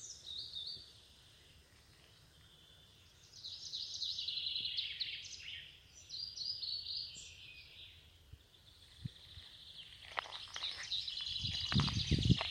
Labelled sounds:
European Pied Flycatcher (Ficedula hypoleuca)
- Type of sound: song